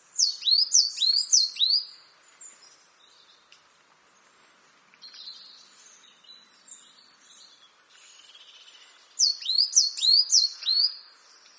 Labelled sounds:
Coal Tit (Periparus ater)
- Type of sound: song